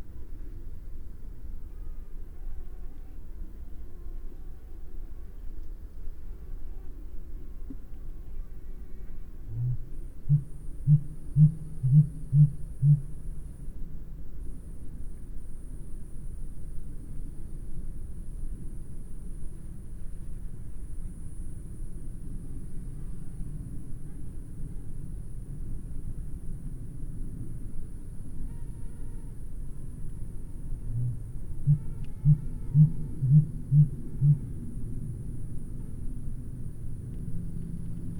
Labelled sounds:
Sooty Grouse (Dendragapus fuliginosus)
- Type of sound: booming hoots